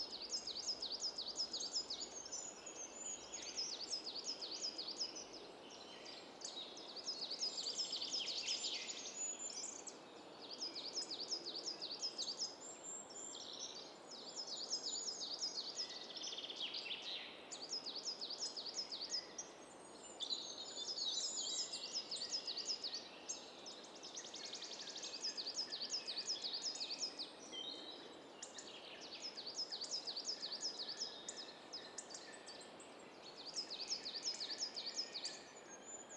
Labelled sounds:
Coal Tit (Periparus ater)
- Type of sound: song
- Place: Mõra, Kastre Rural Municipality, Tartu maakond, Estonia
- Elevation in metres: 70
- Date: 2023-04-25 05:44